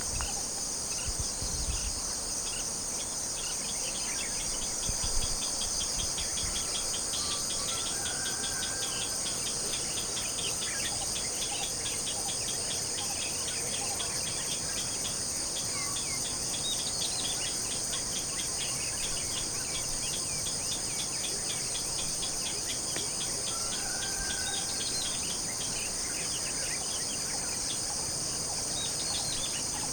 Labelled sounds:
Slaty-breasted Rail (Lewinia striata)
- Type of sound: song
- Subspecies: taiwanus
- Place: Taiwan, Hualien County, Taiwan Province
- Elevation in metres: 80
- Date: 2021-05-16 05:32